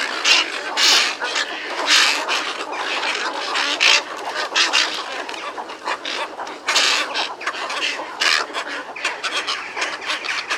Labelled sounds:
Western Cattle Egret (Bubulcus ibis)